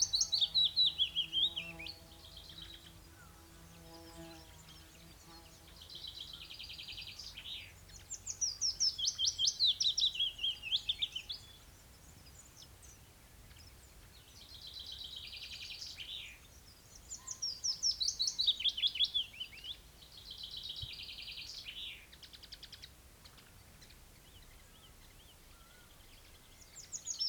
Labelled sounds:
Willow Warbler (Phylloscopus trochilus)
- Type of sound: song